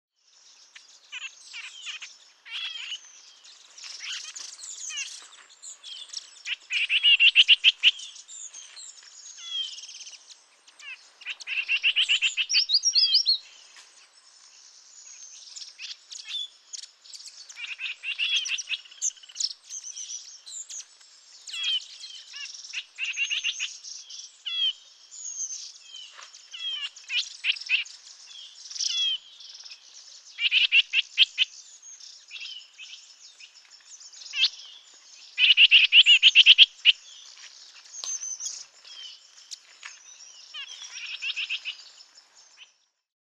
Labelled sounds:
Stripe-throated Yuhina (Yuhina gularis)
- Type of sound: call
- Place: Eagle Nest pass area, Arrunachal Pradesh, India
- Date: 2018-03-31 09:00